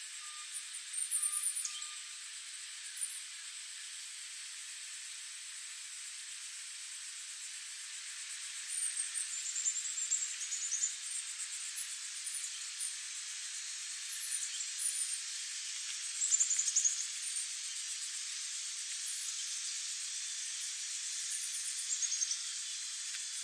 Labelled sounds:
Carolina Chickadee (Poecile carolinensis)
- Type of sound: call